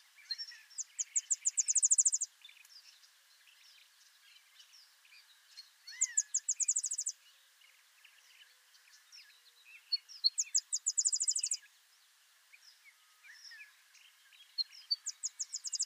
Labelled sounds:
Rufous-winged Sparrow (Peucaea carpalis)
- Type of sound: song